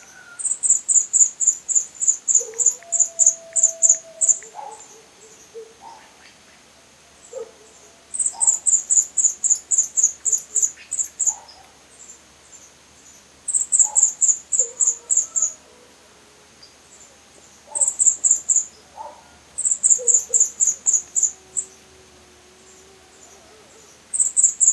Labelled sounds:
Glittering-throated Emerald (Chionomesa fimbriata)
- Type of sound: song